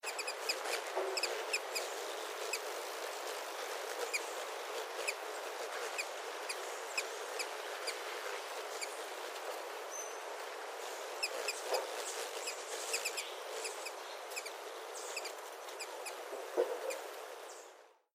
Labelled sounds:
White-booted Racket-tail (Ocreatus underwoodii)
- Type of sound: flight call
- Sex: male
- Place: Un Poco del Choco, Pichincha, Ecuador
- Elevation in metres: 1200
- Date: 2014-11-25 12:30
- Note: calls and wing noise